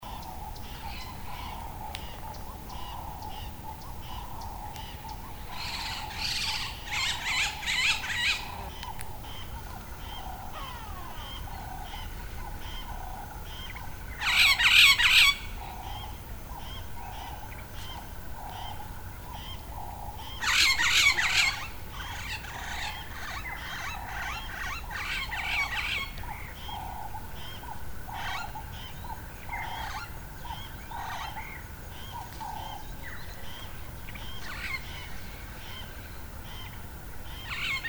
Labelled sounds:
Meves's Starling (Lamprotornis mevesii)
- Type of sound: call
- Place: Mahove Tent Camp, Gonarezhou National Park, Zimbabwe
- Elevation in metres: 170
- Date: 2016-06-28 09:00
- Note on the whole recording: Meves's Starlings give their mixed harsh/liquid call from tall mopane trees in Gonarezhou National Park. Ring-necked Doves call in the background and a Crested Barbet gives its repetitive churring call with an occasional note from a Black-headed Oriole